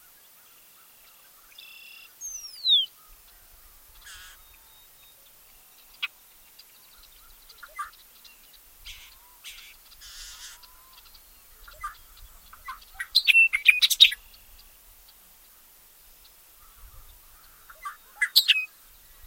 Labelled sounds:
Bobolink (Dolichonyx oryzivorus)
- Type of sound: song